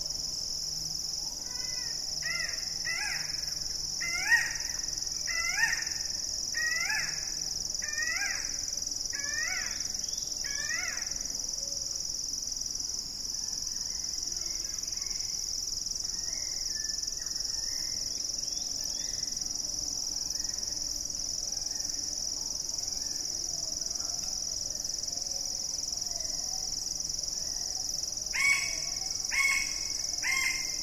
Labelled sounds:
Sombre Kingfisher (Todiramphus funebris)
- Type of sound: song